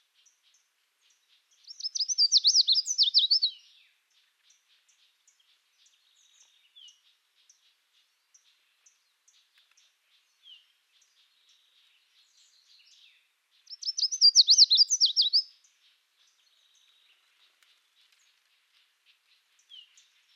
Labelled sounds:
Red-faced Warbler (Cardellina rubrifrons)
- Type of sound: song